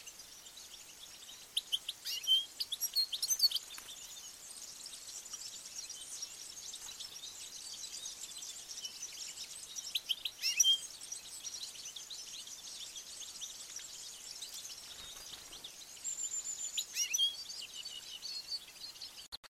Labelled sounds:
European Goldfinch (Carduelis carduelis)